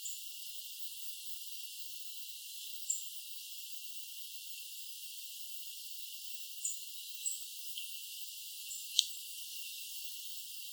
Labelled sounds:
Song Thrush (Turdus philomelos)
- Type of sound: call